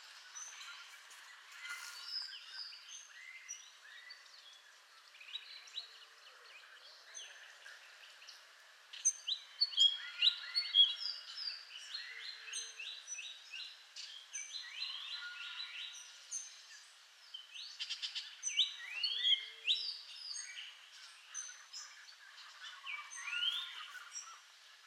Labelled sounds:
Cinnamon-bellied Saltator (Saltator grandis)